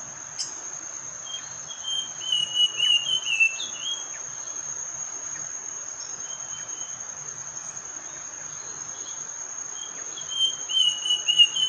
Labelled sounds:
Blue-black Grosbeak (Cyanoloxia cyanoides)